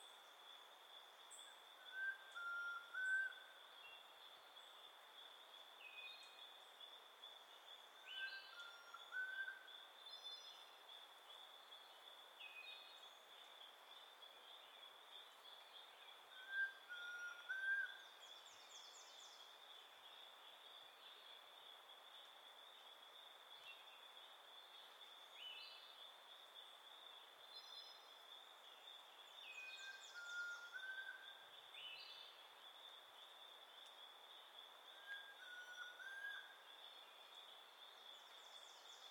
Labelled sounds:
Chestnut-crowned Antpitta (Grallaria ruficapilla)
- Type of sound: song